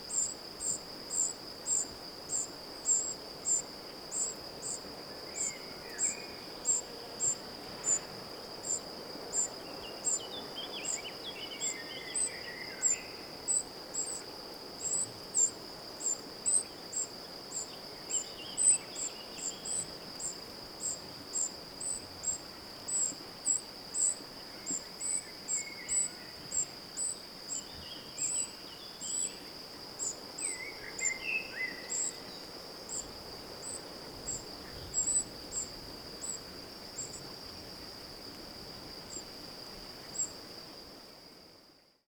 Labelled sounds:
Eurasian Wren (Troglodytes troglodytes)
- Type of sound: begging call